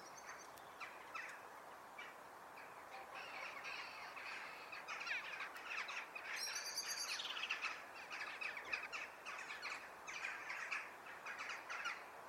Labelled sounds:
Western Jackdaw (Coloeus monedula)